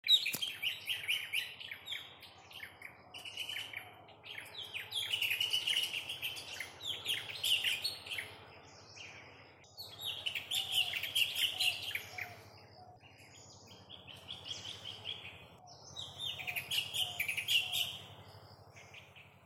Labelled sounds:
Bronzed Drongo (Dicrurus aeneus)
- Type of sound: call, song
- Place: Parmadan, North 24 Parganas, West Bengal, India
- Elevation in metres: 10
- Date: 2018-12-06 12:30